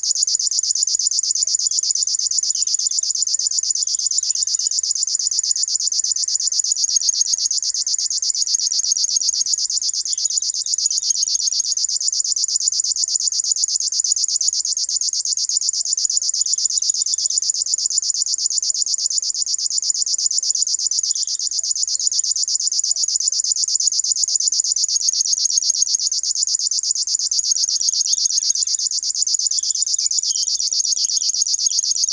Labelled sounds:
River Warbler (Locustella fluviatilis)
- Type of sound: song